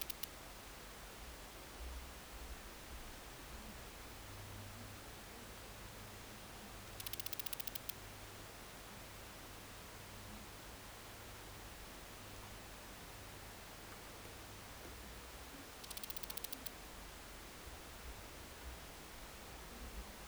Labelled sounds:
Andros Bright Bush-cricket (Poecilimon klausgerhardi)
- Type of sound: calling song